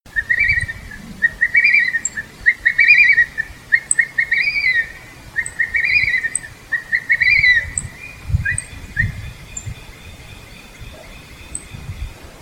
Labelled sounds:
Black Hawk-Eagle (Spizaetus tyrannus)
- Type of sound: song
- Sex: male
- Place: Rio do Sul, Santa Catarina, Brazil
- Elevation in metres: 650
- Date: 2019-07-21 09:30